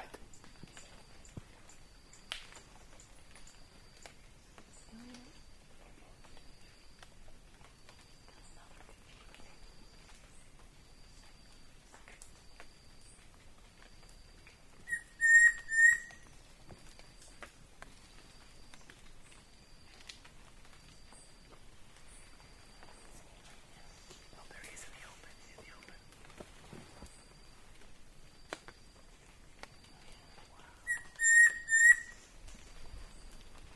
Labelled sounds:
Yellow-breasted Antpitta (Grallaria flavotincta)
- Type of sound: song